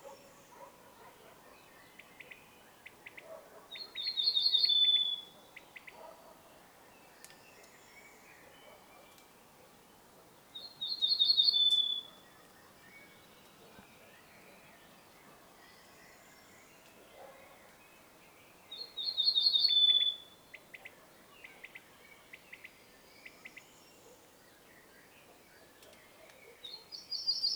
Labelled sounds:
Ortolan Bunting (Emberiza hortulana)
- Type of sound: song